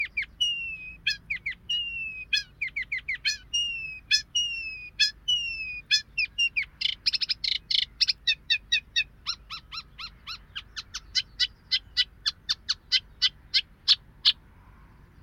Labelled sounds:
Eurasian Reed Warbler (Acrocephalus scirpaceus)
- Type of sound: song
- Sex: male
- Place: Lieshout, Laarbeek, Noord-Brabant, Netherlands
- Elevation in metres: 0
- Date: 2017-05-14 06:30
- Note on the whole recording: Biotoop; meanderende beek met langs de oever opkomend riet en enkele vakken (5-8 m1) oud riet. Op achtergrond, verkeer op kruisende provinciale weg